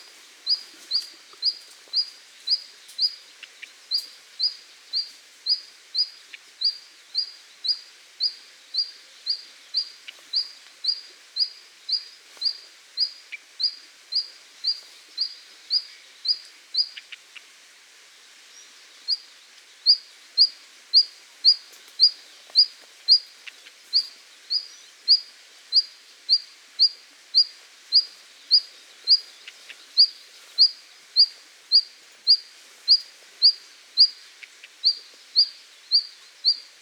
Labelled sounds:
Red-flanked Bluetail (Tarsiger cyanurus)
- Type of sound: alarm call, call
- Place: Bol'shaya Rechka, Irkutsky District, Irkutskaya oblast', Russian Federation
- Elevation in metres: 460
- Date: 2019-06-18 11:00